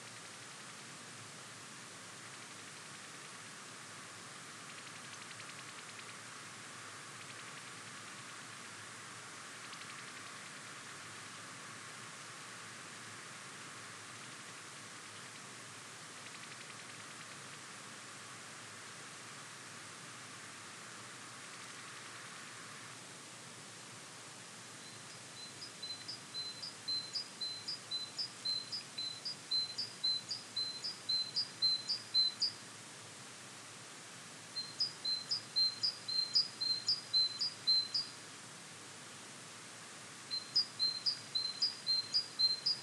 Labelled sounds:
Hazel Grouse (Tetrastes bonasia)